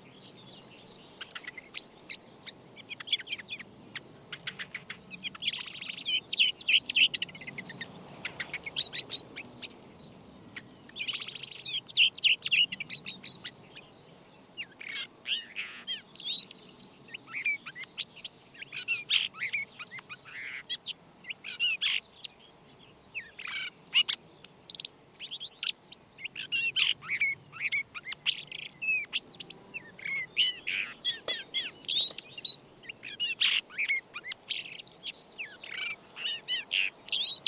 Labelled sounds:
Red-backed Shrike (Lanius collurio)